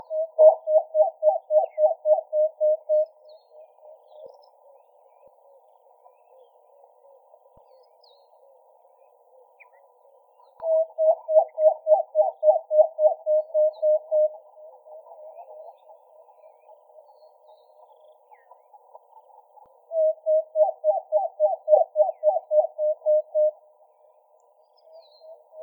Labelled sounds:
Acacia Pied Barbet (Tricholaema leucomelas)
- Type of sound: call
- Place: Klerksdorp, Southern DC, North West, South Africa
- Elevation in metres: 1400
- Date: 2018-12-02 05:00
- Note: Wind noise reduced